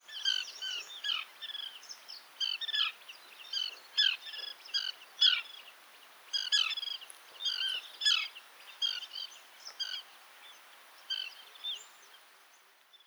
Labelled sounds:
Small Pratincole (Glareola lactea)
- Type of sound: call
- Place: Ban Hat Kanxa (Mekong), Vientiane Prefecture, Laos
- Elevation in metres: 160
- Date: 2020-04-26 06:30